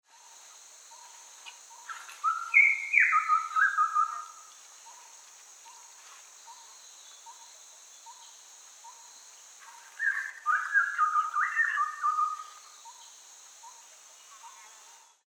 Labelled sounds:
Yellow-throated Nicator (Nicator vireo)
- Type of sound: song
- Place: Kirimia, Semuliki National Park, Bundibugyo, Western Region, Uganda
- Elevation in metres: 700
- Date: 2015-03-07 09:31
- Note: Same individual featured in XC283021. Habitat: primary evergreen forest